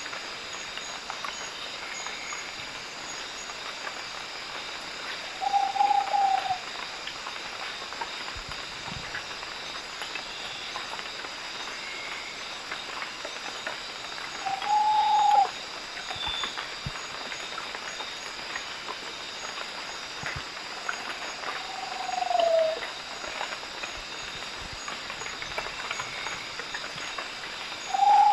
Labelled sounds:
Choco Screech Owl (Megascops centralis)
- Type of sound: song